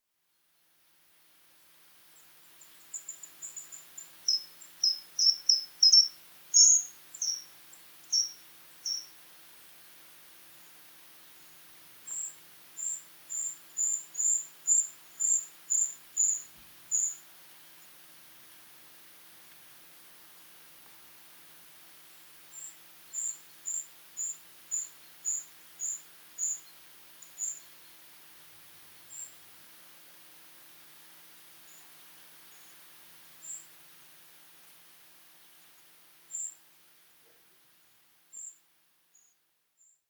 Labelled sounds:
Short-toed Treecreeper (Certhia brachydactyla)
- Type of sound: call, song
- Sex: male
- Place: Berguedà (near Guardiola de Berguedà), Barcelona, Catalunya, Spain
- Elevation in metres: 850
- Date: 2019-08-11 07:07